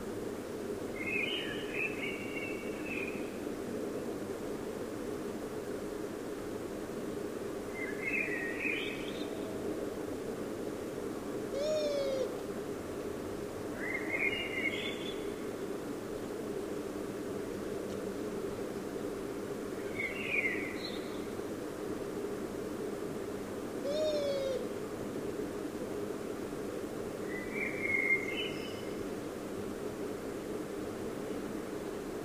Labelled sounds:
Long-eared Owl (Asio otus)
- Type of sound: call